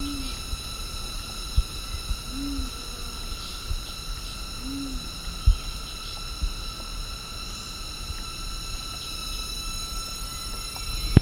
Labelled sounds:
Ashy Wood Pigeon (Columba pulchricollis)
- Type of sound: song
- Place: Ren’ai Township, Nantou County, Taiwan
- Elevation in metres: 1900
- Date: 2022-08-29 11:26